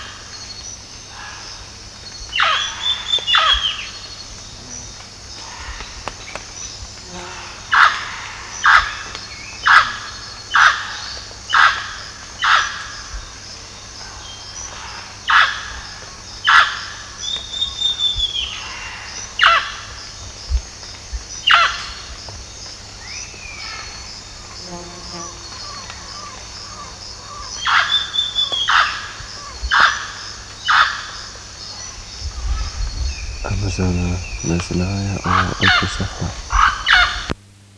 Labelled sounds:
Southern Mealy Amazon (Amazona farinosa)
- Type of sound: call